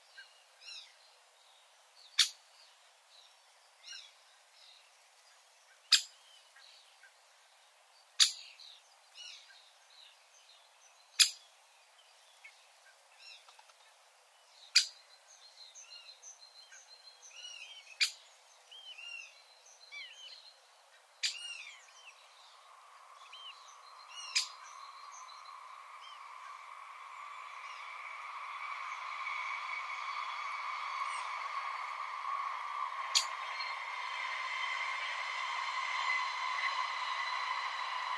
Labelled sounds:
Black-tailed Godwit (Limosa limosa)